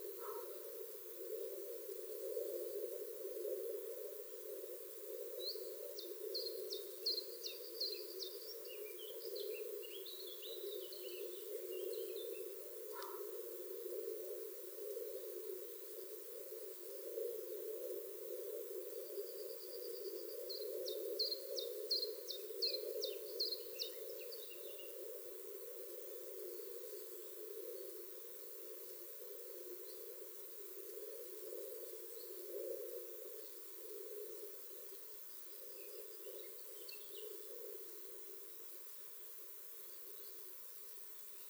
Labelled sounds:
Common Chiffchaff (Phylloscopus collybita)